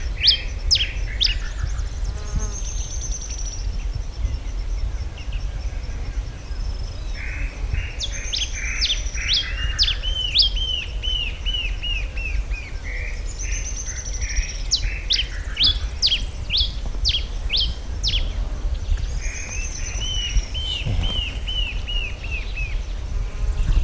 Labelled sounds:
Narrow-billed Woodcreeper (Lepidocolaptes angustirostris)
- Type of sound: song